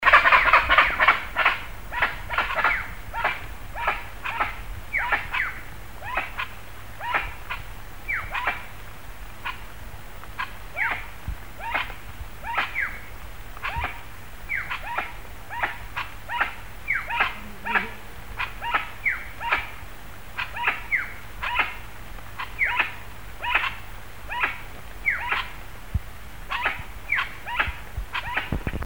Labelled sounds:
Band-tailed Guan (Penelope argyrotis)
- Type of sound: Call
- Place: Reserva Los Besotes_Vereda Los Besotes (Cerro Los Besotes), municipio Valledupar, Cesar, Colombia
- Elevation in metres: 470
- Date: 2001-05-23 06:30